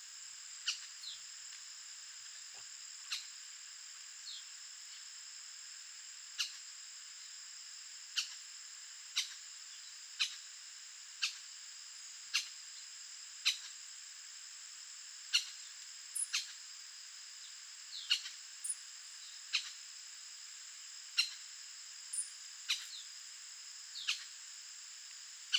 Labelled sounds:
Velasquez's Woodpecker (Melanerpes santacruzi)
- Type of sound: call